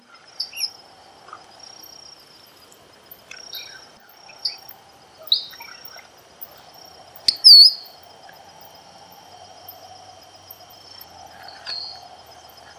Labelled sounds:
Spot-tailed Nightjar (Hydropsalis maculicaudus)
- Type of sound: song
- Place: Setor Samambaia, mata seca, perto da UFG-Agronomia, Goiânia-Goiás, Brazil
- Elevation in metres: 750
- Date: 2019-09-16 18:44